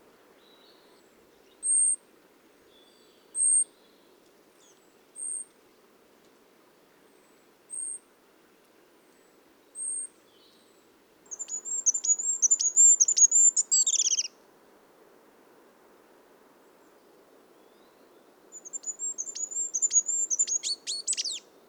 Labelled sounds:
Goldcrest (Regulus regulus)